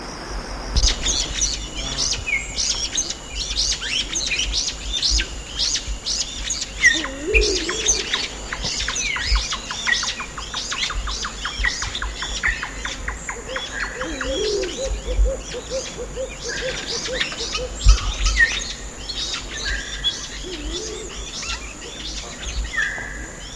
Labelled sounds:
Long-crested Myna (Basilornis corythaix)
- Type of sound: call
- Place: Seram, Indonesia
- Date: 1998-03-13
- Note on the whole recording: Previously published on AVoCet as AV4851. Certainty: 100%. ID determined by: not specifically indicated; recordist normally sees birds recorded and indicates if any question. GPS: rough estimate from Google Earth. chattering calls narration sounds slow